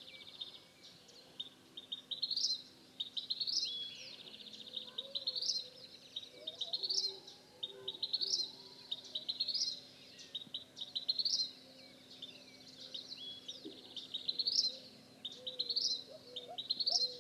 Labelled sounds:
Vermilion Flycatcher (Pyrocephalus obscurus)
- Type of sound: dawn song